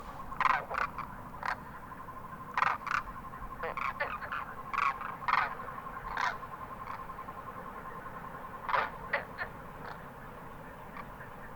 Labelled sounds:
Demoiselle Crane (Grus virgo)
- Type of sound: call
- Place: Kyzyltan Lake, Kazakhstan
- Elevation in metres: 644
- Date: 2011-04-04 15:22
- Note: 10 individuals